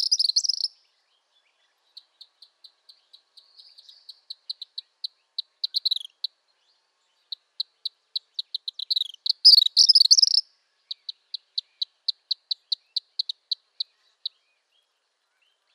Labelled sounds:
Tropical Kingbird (Tyrannus melancholicus)
- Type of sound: song